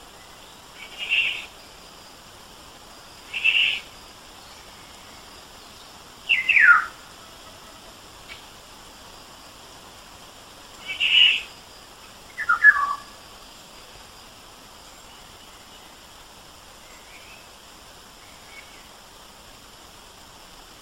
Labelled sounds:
Eurasian Golden Oriole (Oriolus oriolus)
- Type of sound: song